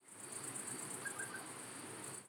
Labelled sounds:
Eurasian Curlew (Numenius arquata)
- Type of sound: nocturnal flight call
- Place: Acquapendente, Province of Viterbo, Lazio, Italy
- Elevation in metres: 400
- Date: 2023-06-27 22:30
- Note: 1 Nocturnal Flight Call. 22.30